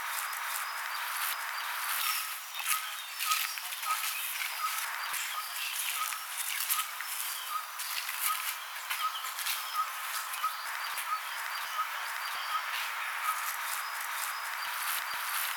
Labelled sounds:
Yellow-fronted Tinkerbird (Pogoniulus chrysoconus)
- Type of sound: call
- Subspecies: xanthostictus
- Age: adult
- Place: Bale, Oromia, Ethiopia
- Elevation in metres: 2400
- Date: 2019-11-04 07:00
- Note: Through forests along the highway from Negele to Goba. A single individual perched near top of tall dry tree